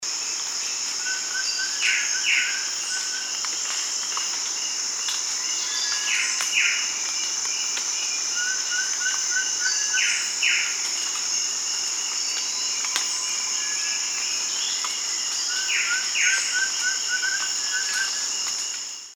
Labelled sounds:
Wing-barred Piprites (Piprites chloris)
- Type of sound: song
- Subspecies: chlorion
- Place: Parque Nacional da Amazônia, Brazil
- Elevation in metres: 90
- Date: 2000-11-21 07:07
- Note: ssp. presumed from location. Tracoá trail. Transitional forest beside igarapé. In canopy